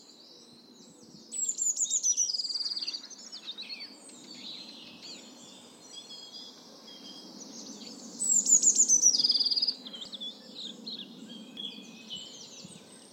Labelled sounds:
Eurasian Blue Tit (Cyanistes caeruleus)
- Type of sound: song
- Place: Basildon District (near Billericay), Essex, England, United Kingdom
- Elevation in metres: 60
- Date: 2017-03-11 06:00
- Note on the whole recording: Many thanks for the ID confirmation Willem-Pier Vellinga